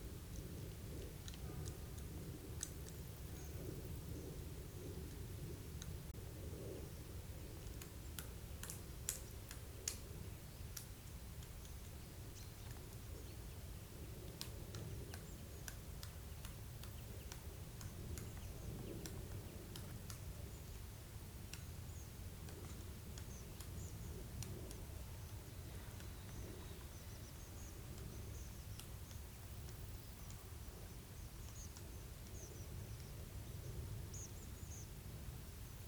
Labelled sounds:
Black Woodpecker (Dryocopus martius)